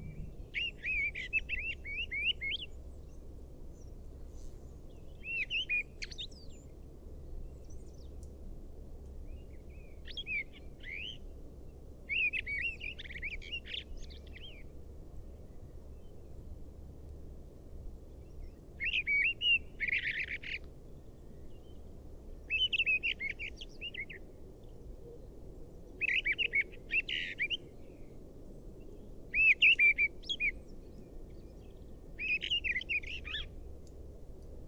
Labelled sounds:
Mistle Thrush (Turdus viscivorus)
- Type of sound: song